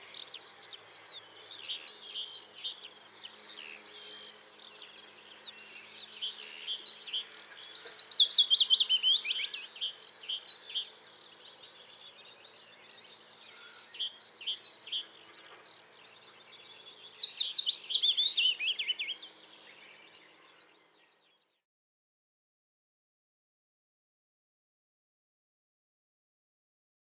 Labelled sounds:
Willow Warbler (Phylloscopus trochilus)
- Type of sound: song